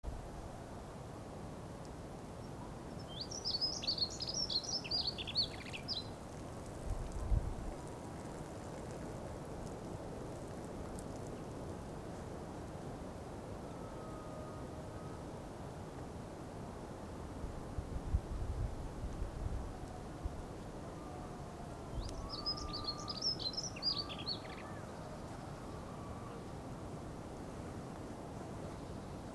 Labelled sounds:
Dunnock (Prunella modularis)
- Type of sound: song
- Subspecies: obscura
- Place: Lerik, Ardabil Province, Azerbaijan
- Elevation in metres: 1100
- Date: 2019-04-02 12:30